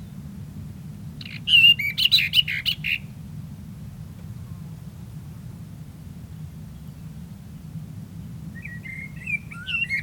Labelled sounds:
Western Orphean Warbler (Curruca hortensis)
- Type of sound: song